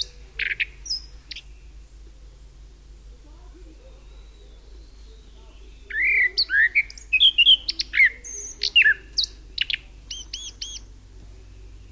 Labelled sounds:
Sichuan Thrush (Zoothera griseiceps)
- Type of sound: song